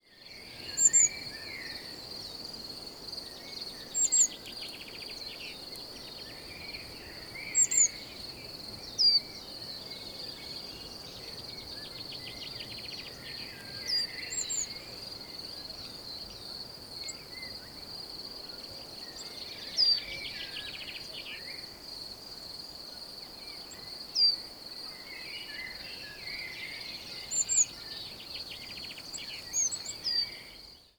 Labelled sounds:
Coal Tit (Periparus ater)
- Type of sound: call
- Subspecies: ater
- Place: Anterrieux, Cantal, Auvergne-Rhône-Alpes, France
- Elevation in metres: 1000
- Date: 2016-06-05 19:55
- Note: 2 birds in a pine tree